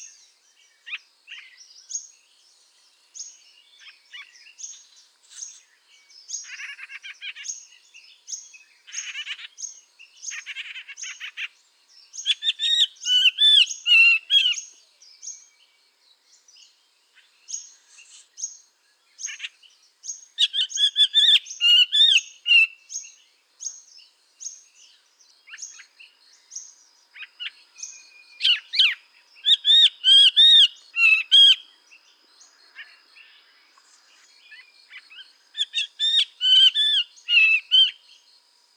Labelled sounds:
Black-winged Cuckooshrike (Lalage melaschistos)